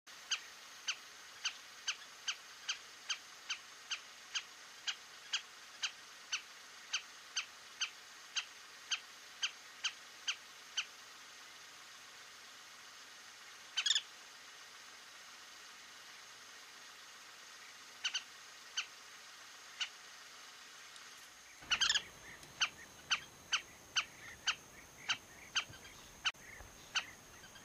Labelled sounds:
Collared Pratincole (Glareola pratincola)
- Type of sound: alarm call
- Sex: female
- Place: brazo del este, sevilla, andalucía, Spain
- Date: 2015-08-01
- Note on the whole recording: Una hembra alarmada por nuestra presencia posada cerca de un camino, debía tener pollos pero no se los veía. Este ecosistema consiste en una serie de arrozales, sus canales de irrigación y algunas zonas esteparias. Sobre todo en los canales hay una gran cantidad de vegetación asociada al agua y gran diversidad de aves palustres